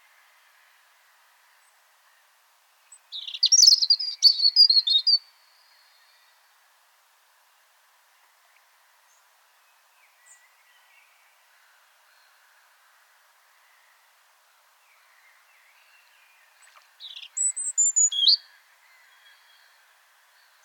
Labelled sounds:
European Robin (Erithacus rubecula)